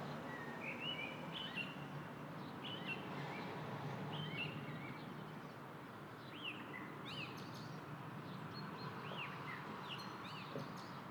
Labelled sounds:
Common Blackbird (Turdus merula)
- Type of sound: song